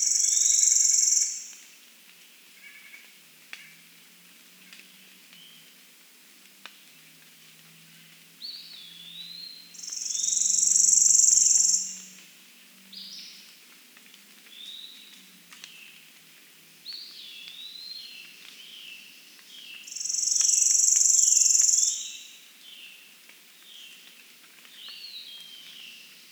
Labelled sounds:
Worm-eating Warbler (Helmitheros vermivorum)
- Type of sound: song